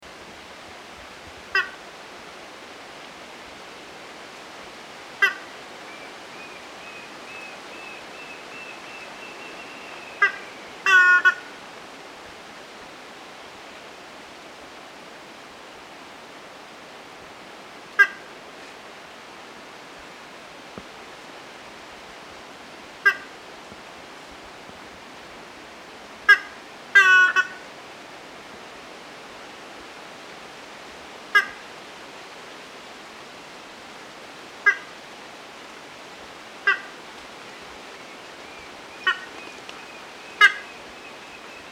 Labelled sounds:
Sharp-tailed Ibis (Cercibis oxycerca)
- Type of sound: call
- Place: Amajari, State of Roraima, Brazil
- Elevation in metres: 130
- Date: 2019-03-11 17:00